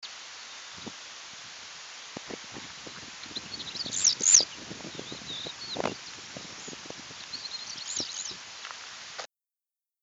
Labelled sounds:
Greater Short-toed Lark (Calandrella brachydactyla)